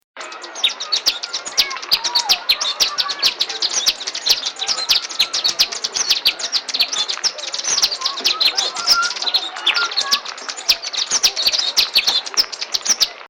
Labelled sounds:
Bronzy Sunbird (Nectarinia kilimensis)
- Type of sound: call
- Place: Gisenyi, Rwanda
- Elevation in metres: 1468
- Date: 2010-11-09 11:14
- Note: 3x male birds displaying and calling